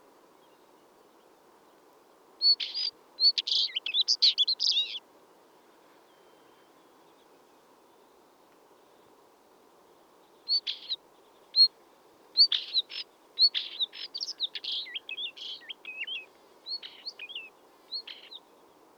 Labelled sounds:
Northern Wheatear (Oenanthe oenanthe)
- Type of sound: song